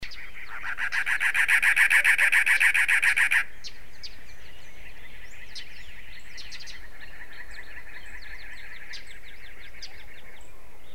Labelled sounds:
Cactus Wren (Campylorhynchus brunneicapillus)
- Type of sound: song
- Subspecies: affinis
- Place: Mexico Punta Arena, Baja Sur, Mexico
- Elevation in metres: 10
- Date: 2007-03-21 08:00